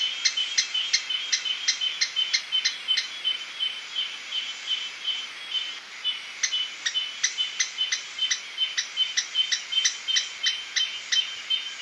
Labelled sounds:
Helmeted Pygmy Tyrant (Lophotriccus galeatus)
- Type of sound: call